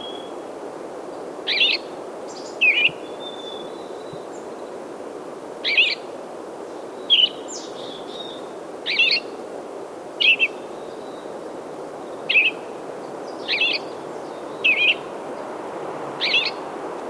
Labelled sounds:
Purple Finch (Haemorhous purpureus)
- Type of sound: song